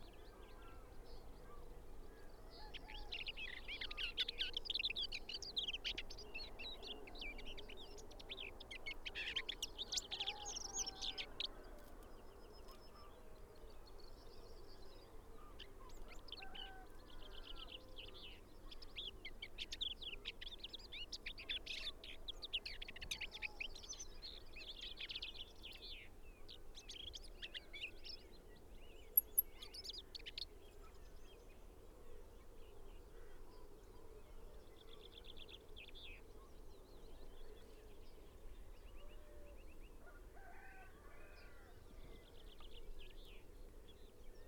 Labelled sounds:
Lesser Whitethroat (Curruca curruca)
- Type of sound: song
- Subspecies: curruca
- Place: Ryedale District, (near West Lutton), North Yorkshire, England, United Kingdom
- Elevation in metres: 100
- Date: 2019-04-21 07:12